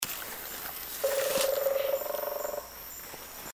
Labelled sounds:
Chestnut Woodpecker (Celeus elegans)
- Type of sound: drumming
- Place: Finca Las Delicias - Valparaíso, Caquetá, Colombia
- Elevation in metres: 240
- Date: 2021-04-03 10:00
- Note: Pareja observada en borde de bosque , tamborileando en árbol seco